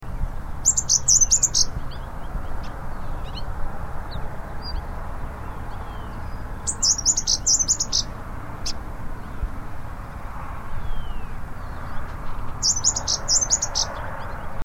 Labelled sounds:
Fairy Flycatcher (Stenostira scita)
- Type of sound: song
- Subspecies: saturatior
- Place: Karoo National Park, South Africa
- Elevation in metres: 850
- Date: 2009-12-18 05:32